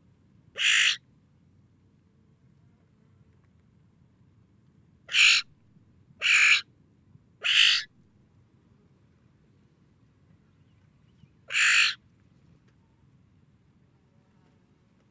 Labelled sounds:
Florida Scrub Jay (Aphelocoma coerulescens)
- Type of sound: call